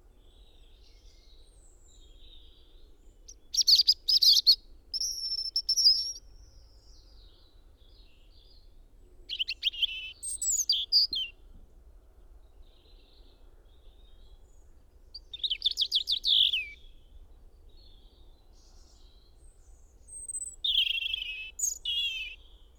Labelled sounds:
European Robin (Erithacus rubecula)
- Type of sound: song